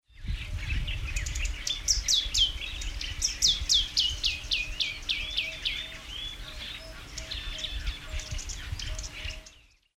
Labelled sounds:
Red-faced Cisticola (Cisticola erythrops)
- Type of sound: song
- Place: Lower Sabie Restcamp, Kruger NP, Mpumalanga, South Africa
- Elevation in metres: 170
- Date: 2019-06-15 11:22
- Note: Calling from shrubby vegetation about 100m from the river. Recorded on iPhone 8